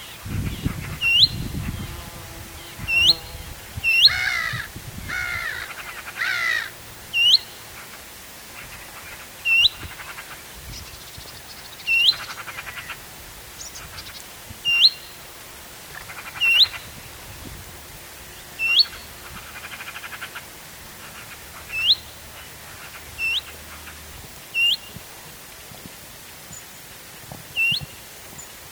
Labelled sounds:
Willow Warbler (Phylloscopus trochilus)
- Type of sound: call